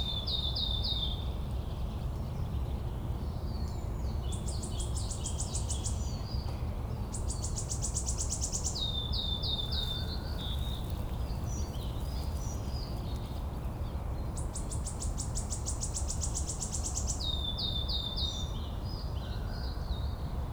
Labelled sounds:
Wood Warbler (Phylloscopus sibilatrix)
- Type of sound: song